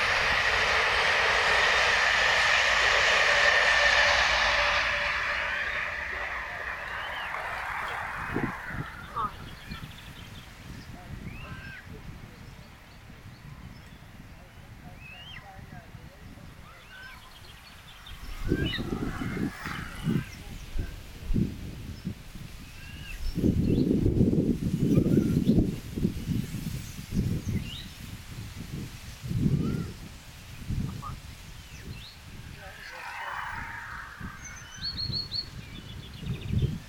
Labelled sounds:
Blyth's Reed Warbler (Acrocephalus dumetorum)